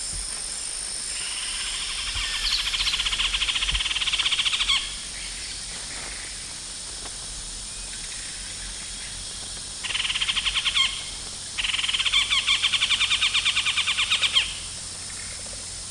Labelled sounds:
Yellow-tufted Woodpecker (Melanerpes cruentatus)
- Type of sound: song
- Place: Yarina Lodge, Rio Napo, Orellana, Ecuador
- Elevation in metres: 320
- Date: 2017-01-17 09:00
- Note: Pair moving among dead trees in small lagoon. Recording unmodified